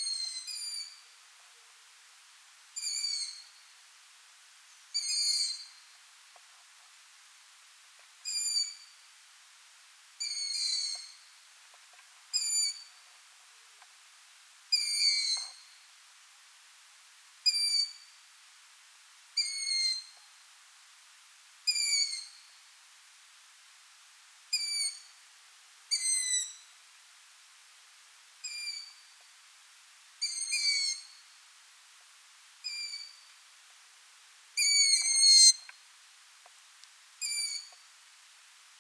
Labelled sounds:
Long-eared Owl (Asio otus)
- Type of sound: begging call